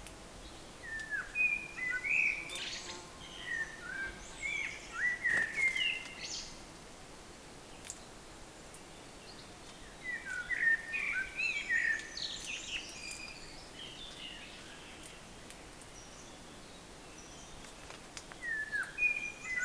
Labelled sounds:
Azores Bullfinch (Pyrrhula murina)
- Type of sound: call